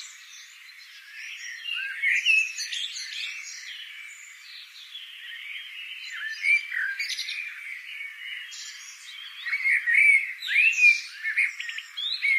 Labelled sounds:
Common Blackbird (Turdus merula)
- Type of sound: song